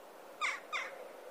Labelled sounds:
Western Jackdaw (Coloeus monedula)
- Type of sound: call
- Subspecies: spermologus
- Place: IJsselstein, IJsselstein, Utrecht, Netherlands
- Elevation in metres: 0
- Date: 2020-04-28 10:45